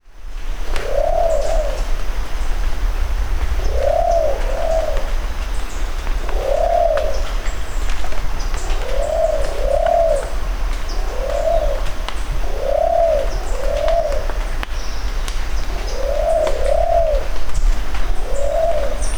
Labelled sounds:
Plumbeous Pigeon (Patagioenas plumbea)
- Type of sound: call
- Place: Wild Sumaco Lodge, Cantón Archidona, Napo, Ecuador
- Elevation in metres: 1500
- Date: 2024-03-07 15:50